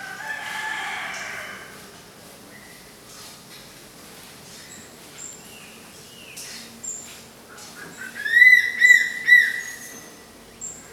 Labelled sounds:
Crested Serpent Eagle (Spilornis cheela)
- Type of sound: call